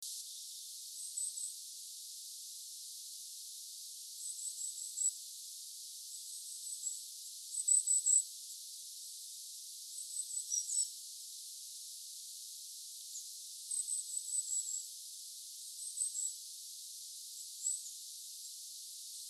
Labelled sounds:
Goldcrest (Regulus regulus)
- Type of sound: call
- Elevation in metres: 500
- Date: 2016-10-29 16:30
- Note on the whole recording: "contact call" -- in mixed forest - sound was trapped